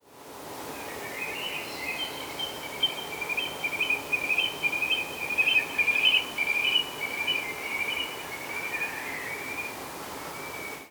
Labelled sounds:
Eurasian Stone-curlew (Burhinus oedicnemus)
- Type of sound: alarm call, nocturnal flight call
- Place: Santa Maria (near Tavira), Tavira, Faro, Portugal
- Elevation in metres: 30
- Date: 2020-02-24 05:05